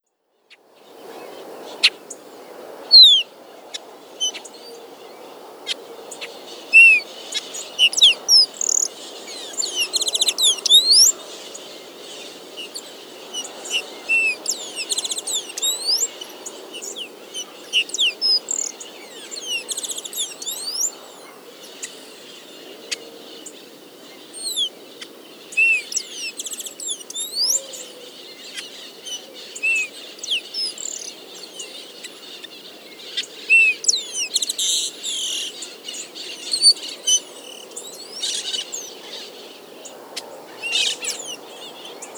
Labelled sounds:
Greyish Baywing (Agelaioides badius)
- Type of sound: call, song
- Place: Campo Mourão, estado do Paraná., Brazil
- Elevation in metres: 500
- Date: 2022-12-04 09:30